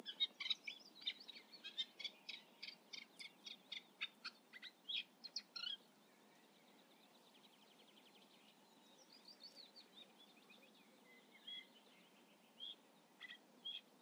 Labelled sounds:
Eurasian Reed Warbler (Acrocephalus scirpaceus)
- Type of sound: song
- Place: Oder-Spree (near Spreenhagen), Brandenburg, Germany
- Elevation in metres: 40
- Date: 2020-05-17 07:03